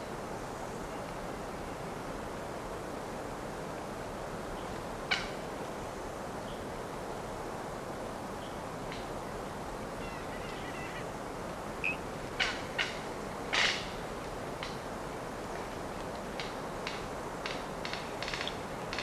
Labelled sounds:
Black-billed Mountain Toucan (Andigena nigrirostris)
- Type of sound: non vocal